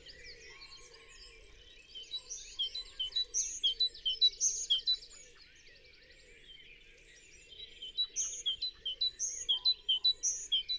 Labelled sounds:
Great Tit (Parus major)
- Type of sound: call
- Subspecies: newtoni
- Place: Ryedale District, (near West Lutton), North Yorkshire, England, United Kingdom
- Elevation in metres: 90
- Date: 2019-04-21 05:22